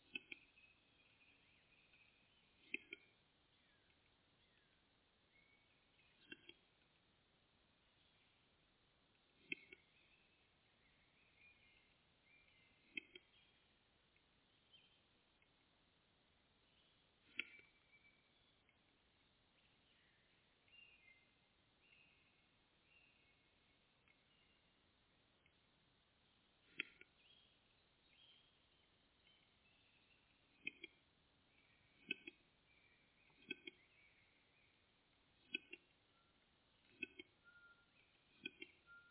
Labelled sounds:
Western Capercaillie (Tetrao urogallus)
- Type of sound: song